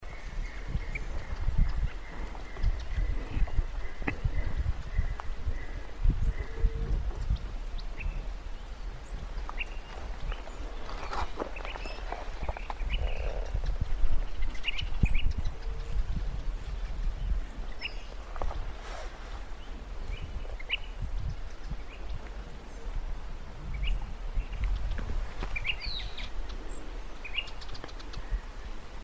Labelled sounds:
Ash-throated Flycatcher (Myiarchus cinerascens)
- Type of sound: call
- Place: Ursulo Galvan, Nayarit, Mexico
- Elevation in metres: 46
- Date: 2014-03-06 11:20
- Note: Tropical deciduos forest. 3 individuals. agitated behavior. Shortened between intervals Cloud 0%, wind 1 km/h, temperatue 84°F, distance to bird 28 m, waypoint 61, heigth from the ground 3 m. distance to highway 2.2 km. with wind noise in the recording Recording made with recorder marantz PMD661 and Sennheizer unidrectional ME67 microphone